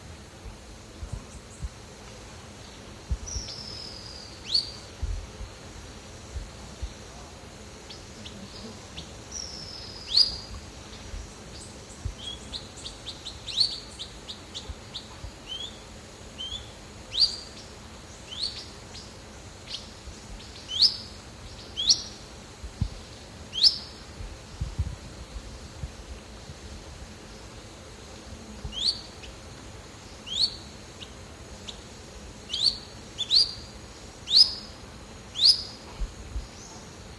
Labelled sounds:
Yellow-olive Flatbill (Tolmomyias sulphurescens)
- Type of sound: song